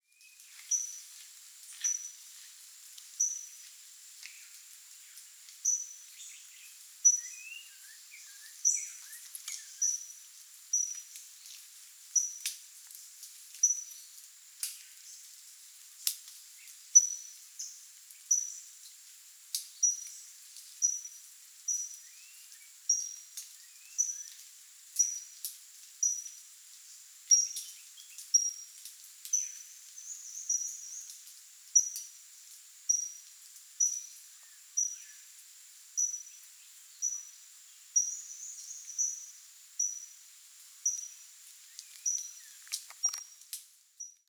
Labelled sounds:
Pale-legged Leaf Warbler (Phylloscopus tenellipes)
- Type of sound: call
- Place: MacRitchie Forest, Singapore
- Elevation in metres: 50
- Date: 2021-11-27 13:00